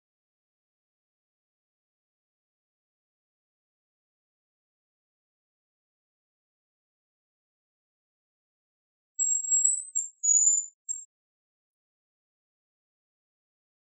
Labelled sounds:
Hazel Grouse (Tetrastes bonasia)
- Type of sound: call
- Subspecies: bonasia
- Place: Saarde Parish, Pärnu County, Estonia
- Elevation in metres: 70
- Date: 2009-08-25 17:00
- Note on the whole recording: call on human presence